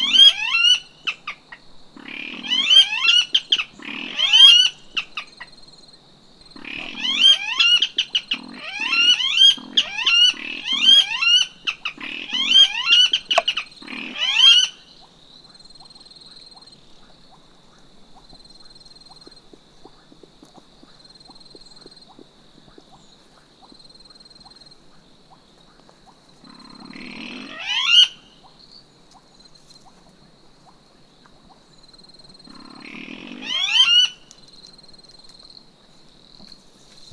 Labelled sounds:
Blackish Rail (Pardirallus nigricans)
- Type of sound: duet